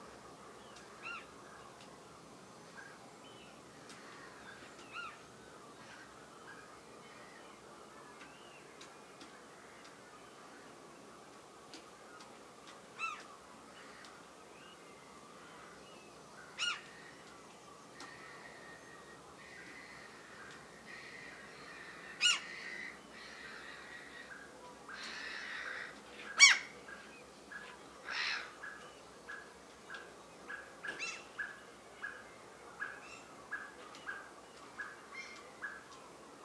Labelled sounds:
Common Gull (Larus canus)
- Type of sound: call, flight call
- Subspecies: canus
- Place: Knott End-on-Sea, Fylde, Lancashire, England, United Kingdom
- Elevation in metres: 0
- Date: 2016-06-25 04:21